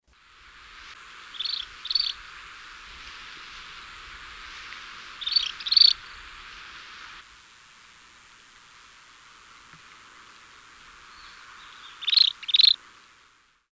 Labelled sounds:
Streak-backed Canastero (Asthenes wyatti)
- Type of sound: call
- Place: Pichincha: 2 km E of Calacalí, Ecuador
- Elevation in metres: 2900